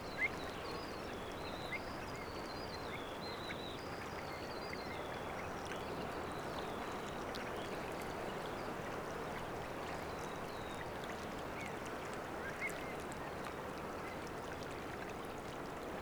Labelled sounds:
Pied Avocet (Recurvirostra avosetta)
- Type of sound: call